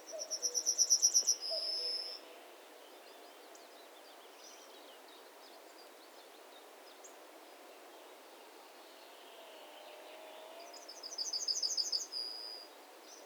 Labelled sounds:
Yellowhammer (Emberiza citrinella)
- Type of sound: song